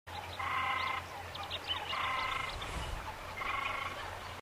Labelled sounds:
Great Crested Grebe (Podiceps cristatus)
- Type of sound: call
- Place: dehesa de abajo, puebla del río, sevilla, andalucía, Spain
- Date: 2015-05-17